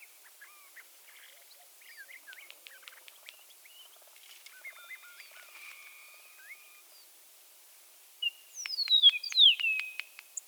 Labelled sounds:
Eastern Meadowlark (Sturnella magna)
- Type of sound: song